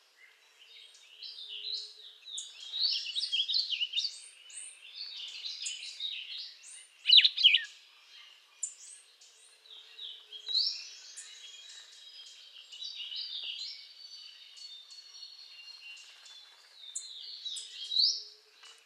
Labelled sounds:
Warbling Vireo (Vireo gilvus)
- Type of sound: song